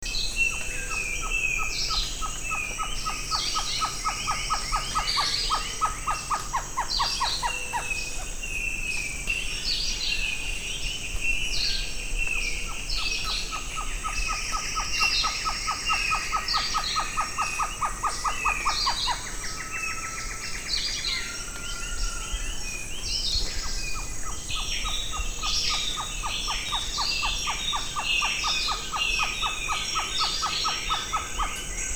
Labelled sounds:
Baird's Trogon (Trogon bairdii)
- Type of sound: song
- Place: Barrigones, Provincia de Puntarenas, Costa Rica
- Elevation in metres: 40
- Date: 2016-01-08 07:00